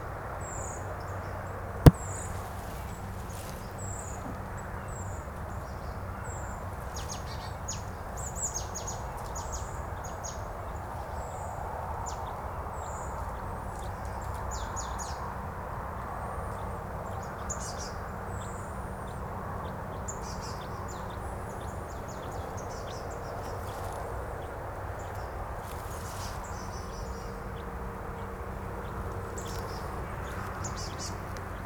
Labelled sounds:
Marsh Tit (Poecile palustris)
- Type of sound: call